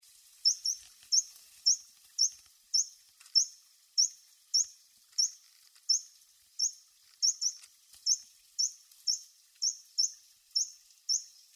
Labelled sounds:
Chestnut-headed Tesia (Cettia castaneocoronata)
- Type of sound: call, song
- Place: Chamoli, Uttarakhand, India
- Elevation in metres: 2300
- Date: 2018-04-09 10:13